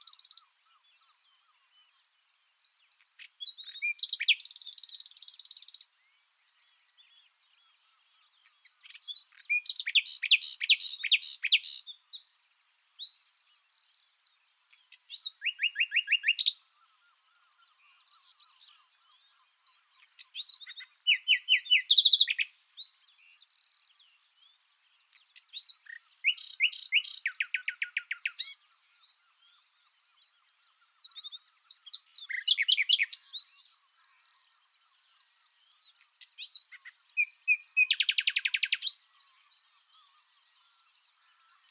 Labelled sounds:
Common Nightingale (Luscinia megarhynchos)
- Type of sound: song